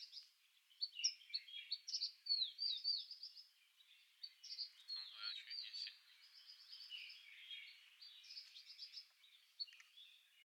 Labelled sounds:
Vinous-throated Parrotbill (Sinosuthora webbiana)